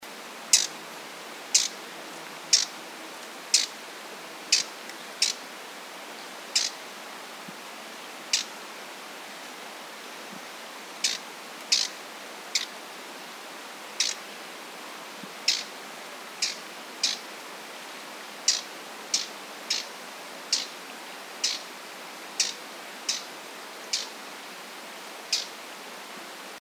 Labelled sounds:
Sunda Bush Warbler (Horornis vulcanius)
- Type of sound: call
- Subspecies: banksi
- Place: Mount Kinabalu, Sabah, Borneo, Malaysia
- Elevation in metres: 1820
- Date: 2008-07-08 09:58